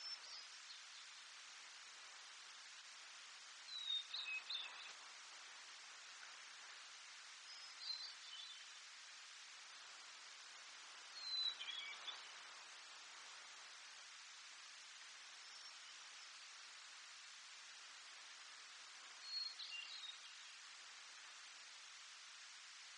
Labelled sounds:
Hermit Thrush (Catharus guttatus)
- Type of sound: song